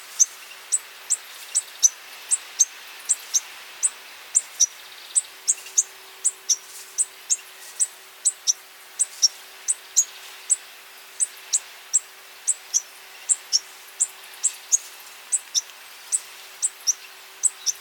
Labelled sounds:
European Goldfinch (Carduelis carduelis)
- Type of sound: begging call
- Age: juvenile
- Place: Algajola, Haute-Corse, Corse, France
- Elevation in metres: 20
- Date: 2019-07-09 17:30
- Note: juvenile bird calling from a bush